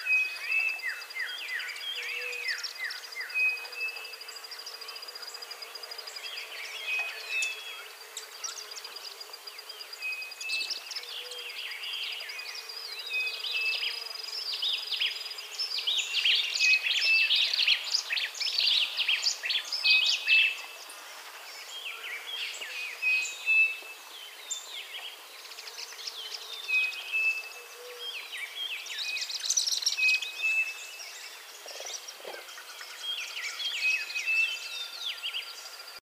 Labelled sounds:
Short-tailed Swift (Chaetura brachyura)
- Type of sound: call